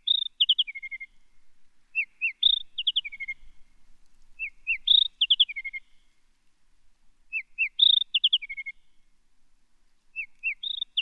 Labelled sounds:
Rufous Fieldwren (Calamanthus campestris)
- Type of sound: song